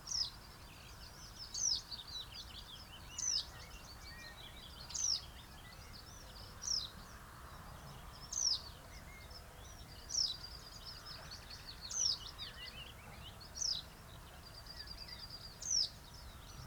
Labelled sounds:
Western Yellow Wagtail (Motacilla flava)